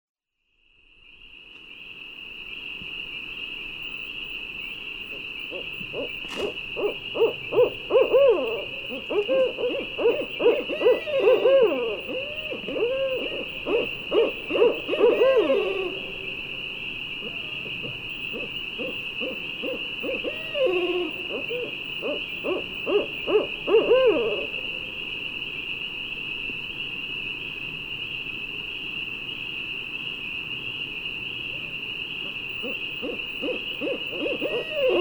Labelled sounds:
Barred Owl (Strix varia)
- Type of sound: duet
- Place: Day Creek Campground, Pocohantas Co., West Virginia, United States
- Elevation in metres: 1011
- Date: 2010-05-04 22:30